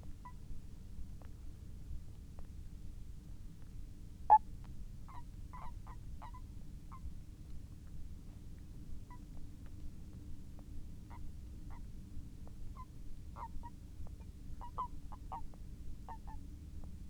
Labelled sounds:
Common Toad (Bufo bufo)
- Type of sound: advertisement call